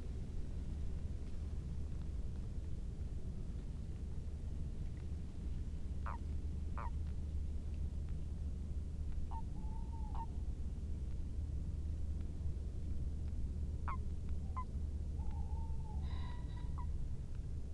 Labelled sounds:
Common Toad (Bufo bufo)
- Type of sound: advertisement call